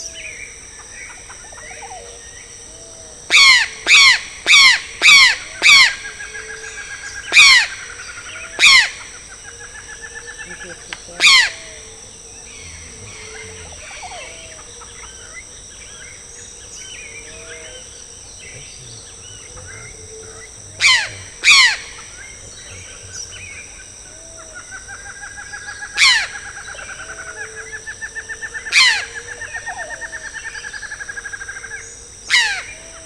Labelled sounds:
Brown Jay (Psilorhinus morio)
- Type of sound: call